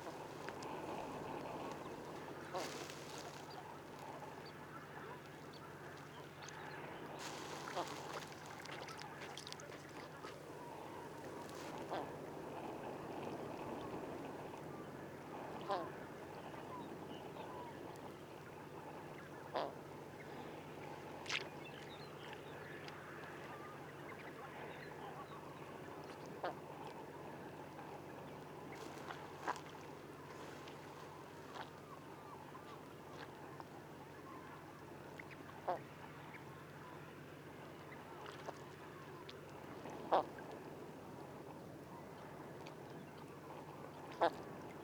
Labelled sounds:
King Eider (Somateria spectabilis)
- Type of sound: call